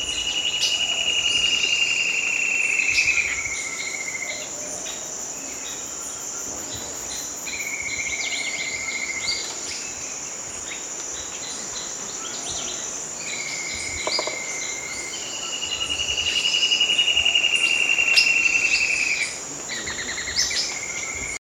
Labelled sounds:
White-browed Antbird (Myrmoborus leucophrys)
- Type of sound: song